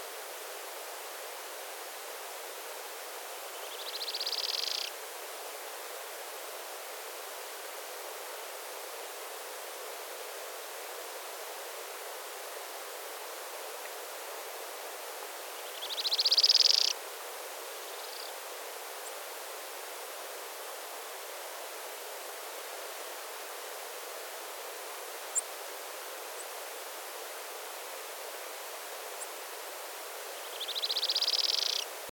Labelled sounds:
Streak-backed Canastero (Asthenes wyatti)
- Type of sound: song